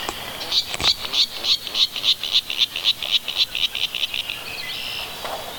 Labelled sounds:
Virginia Rail (Rallus limicola)
- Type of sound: call
- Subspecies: limicola
- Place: Michigan, Metro Beach Metropark, United States
- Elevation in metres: 175
- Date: 1995-04-29
- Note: Single bird